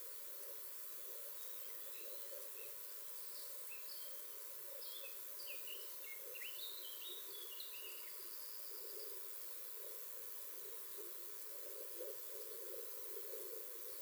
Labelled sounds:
Eurasian Blackcap (Sylvia atricapilla)
- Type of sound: song